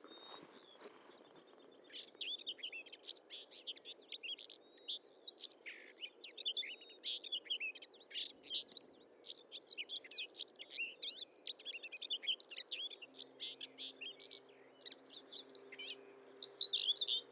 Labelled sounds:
Common Whitethroat (Curruca communis)